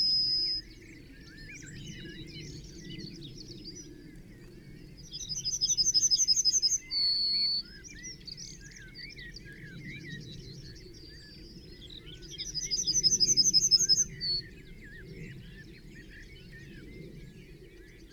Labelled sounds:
Yellowhammer (Emberiza citrinella)
- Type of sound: song